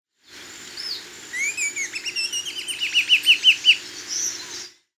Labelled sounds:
Green-backed Becard (Pachyramphus viridis)
- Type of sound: song
- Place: Pojuca, Bahia, Brazil
- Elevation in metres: 80
- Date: 2017-12-13 16:30